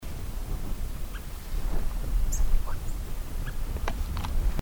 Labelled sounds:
Shear-tailed Grey Tyrant (Muscipipra vetula)
- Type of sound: song
- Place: Casa de Pedra (camino a Agulhas Negras), PN Itatiaia, Rio de Janeiro, Brazil
- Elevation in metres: 2000
- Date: 2004-02-20